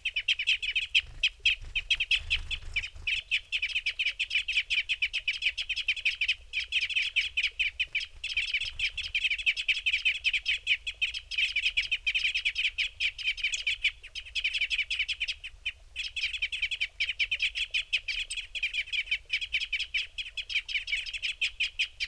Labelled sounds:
Red Crossbill (Loxia curvirostra)
- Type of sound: call